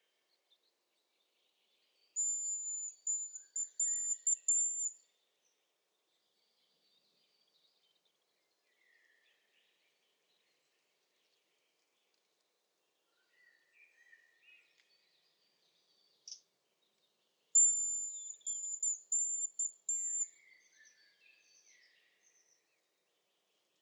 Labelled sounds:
Hazel Grouse (Tetrastes bonasia)
- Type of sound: song